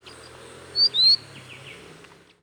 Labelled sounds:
Long-tailed Minivet (Pericrocotus ethologus)
- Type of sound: call
- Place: Deo Nui San, Vietnam
- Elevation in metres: 1000
- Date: 2013-01-04 07:13